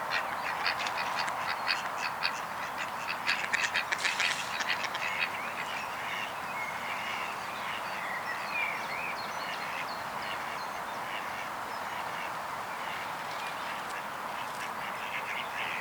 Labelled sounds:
Mallard (Anas platyrhynchos)
- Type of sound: call